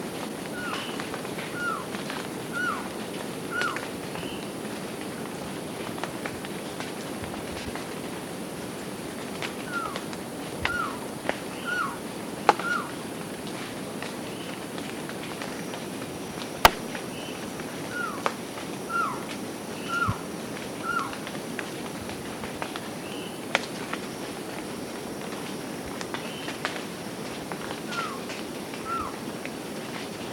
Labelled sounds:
Masked Trogon (Trogon personatus)